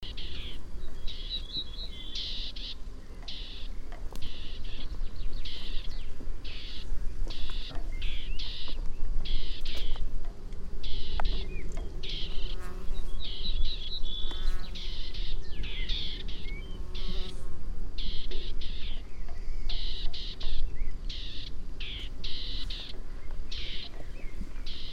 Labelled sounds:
Dartford Warbler (Curruca undata)
- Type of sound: alarm call
- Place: Causse de Blandas Arrondissement du Vigan (near Rogues), Gard, Occitanie, France
- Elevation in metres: 550
- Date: 2022-05-09 15:00